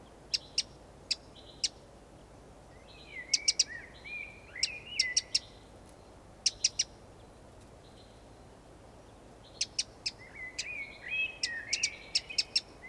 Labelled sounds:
Eurasian Wren (Troglodytes troglodytes)